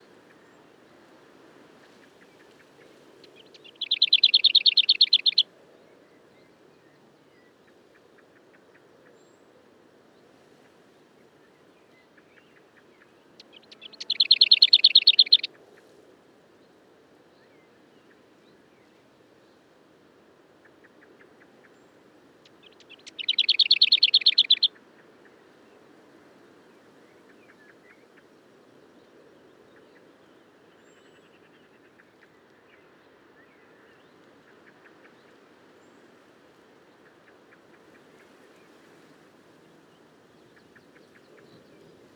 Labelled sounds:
Lesser Whitethroat (Curruca curruca)
- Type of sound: song
- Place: Hessay, York, England, United Kingdom
- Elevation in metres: 20
- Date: 2022-05-10 05:30
- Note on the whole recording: bird in hedgerow, unmodified recording